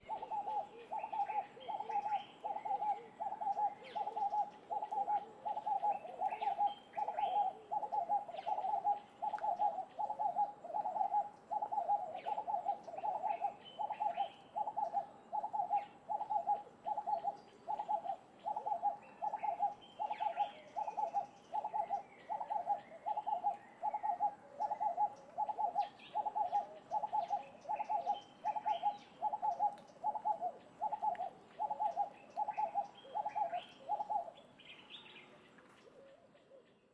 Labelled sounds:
Vinaceous Dove (Streptopelia vinacea)
- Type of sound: song
- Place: Lac Rose, Rufisque, Senegal
- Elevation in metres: 2
- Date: 2015-08-09 08:30